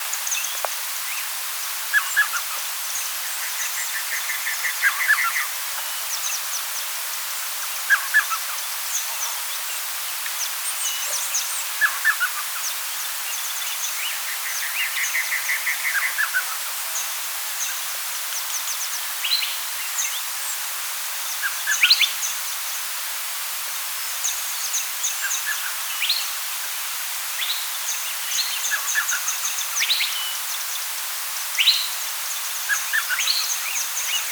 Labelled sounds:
Elf Owl (Micrathene whitneyi)
- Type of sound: song
- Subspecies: whitneyi
- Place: Minas Mordor, Sinaloa, Mexico
- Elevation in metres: 50
- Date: 2020-04-25 08:00